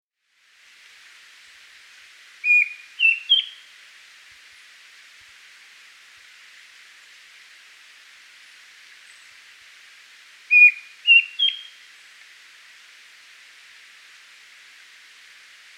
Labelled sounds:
Brown-banded Antpitta (Grallaria milleri)
- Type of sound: song
- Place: R.N. Rio Blanco, Caldas, Colombia
- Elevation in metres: 2600
- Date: 2009-12-30 10:55